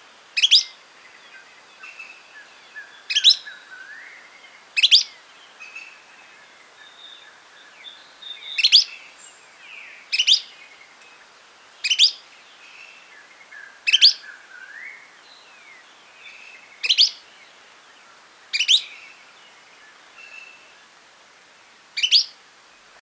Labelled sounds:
Tawny-crowned Pygmy Tyrant (Euscarthmus meloryphus)
- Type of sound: call